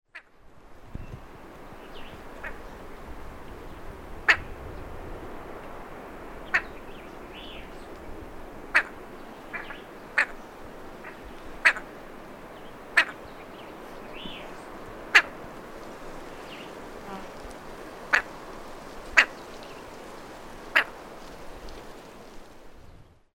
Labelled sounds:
Great Lizard Cuckoo (Coccyzus merlini)
- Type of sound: call
- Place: Eleuthera Island, Bahamas
- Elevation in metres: 35
- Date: 2010-03-04